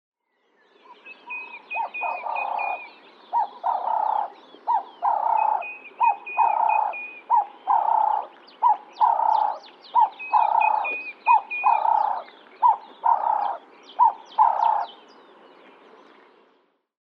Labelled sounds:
Ring-necked Dove (Streptopelia capicola)
- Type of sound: song
- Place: Kransvleipoort, Clanwilliam, Western Cape, South Africa
- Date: 2017-09-23 07:00